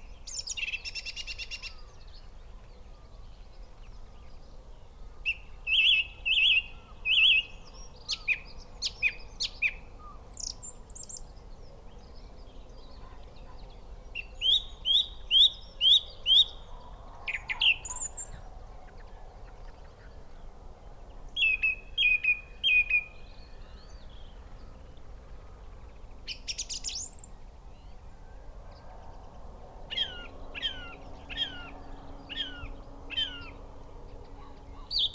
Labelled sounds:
Song Thrush (Turdus philomelos)
- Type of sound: song